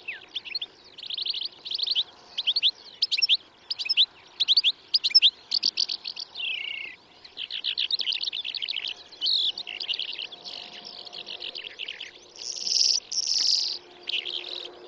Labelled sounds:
Calandra Lark (Melanocorypha calandra)